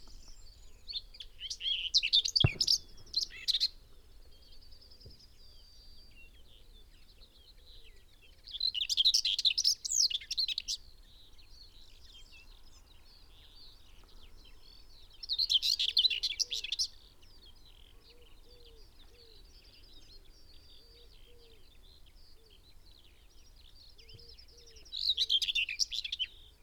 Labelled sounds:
Common Whitethroat (Curruca communis)
- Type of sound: call, song
- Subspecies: communis
- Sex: male
- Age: adult
- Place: Ryedale District, North Yorkshire, England, United Kingdom
- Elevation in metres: 90
- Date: 2020-07-10 07:51